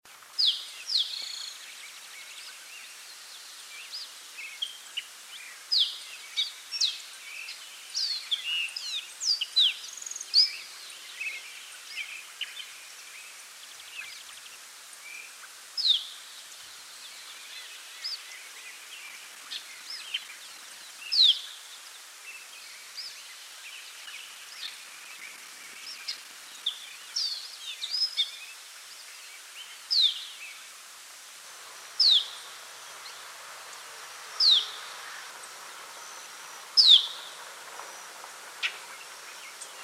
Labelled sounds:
Greyish Baywing (Agelaioides badius)
- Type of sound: call, subsong
- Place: Tunal, Comarapa, Santa Cruz, Bolivia
- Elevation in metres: 1720
- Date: 2021-02-20 18:50
- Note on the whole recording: DCB 824-15